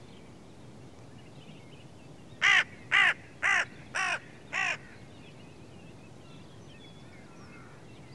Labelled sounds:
Hooded Crow (Corvus cornix)
- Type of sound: call
- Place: Coddstown, Wexford, County Wexford, Ireland
- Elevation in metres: 0
- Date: 2022-03-27 08:00